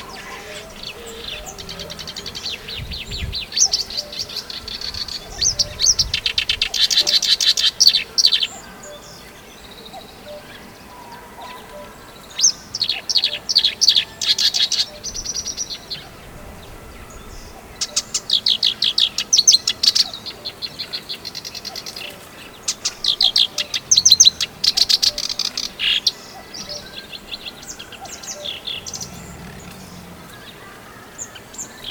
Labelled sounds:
Black-browed Reed Warbler (Acrocephalus bistrigiceps)
- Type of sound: song